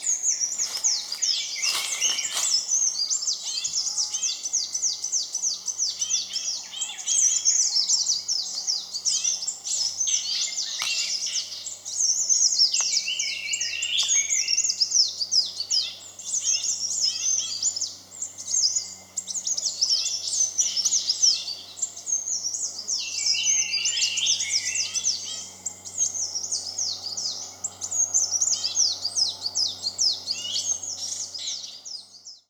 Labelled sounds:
Ruby-cheeked Sunbird (Chalcoparia singalensis)
- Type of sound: song